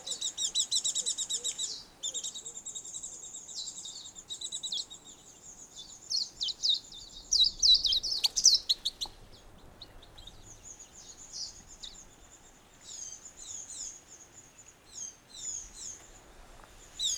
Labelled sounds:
Small Lifou White-eye (Zosterops minutus)
- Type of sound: call